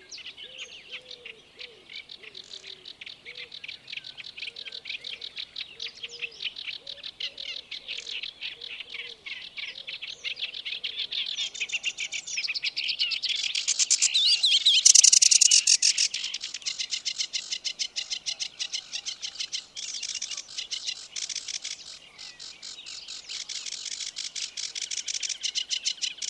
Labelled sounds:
Sedge Warbler (Acrocephalus schoenobaenus)
- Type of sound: song